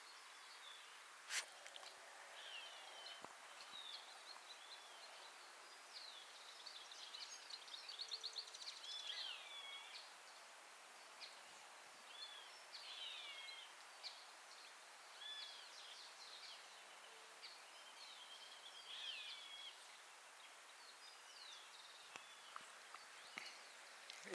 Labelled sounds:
European Goldfinch (Carduelis carduelis)
- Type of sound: song